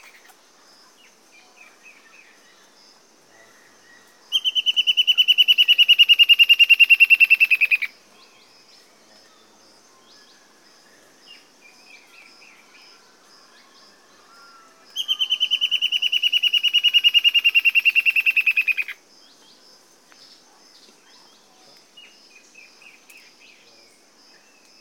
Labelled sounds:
White-browed Antbird (Myrmoborus leucophrys)
- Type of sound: song
- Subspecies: leucophrys
- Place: Ramal do Noca, Rio Branco, Acre, Brazil
- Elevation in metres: 200
- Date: 2018-08-01 06:30